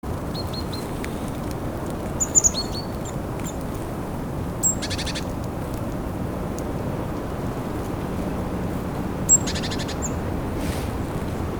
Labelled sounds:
Great Tit (Parus major)
- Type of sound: call
- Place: Cheboksary, gorod Cheboksary, Chuvashia, Russian Federation
- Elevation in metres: 150
- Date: 2014-03-10 12:00